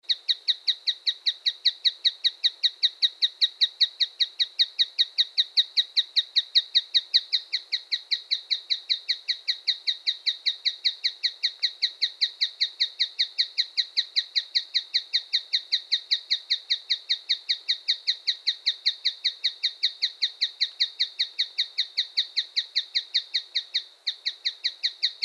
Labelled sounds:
Mouse-colored Tapaculo (Scytalopus speluncae)
- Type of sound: song
- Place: Pico da Caledônia, Nova Friburgo, RJ, Brazil
- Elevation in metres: 1660
- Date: 2018-11-02 16:00